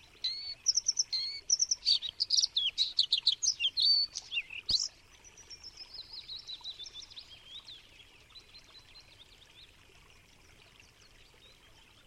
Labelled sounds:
Bluethroat (Luscinia svecica)
- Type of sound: song